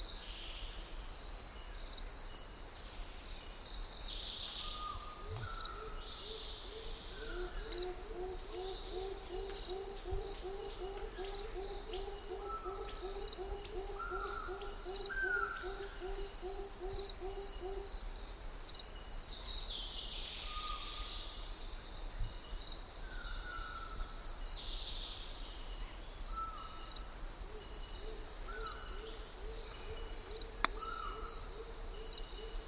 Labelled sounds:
Lemon Dove (Columba larvata)
- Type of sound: song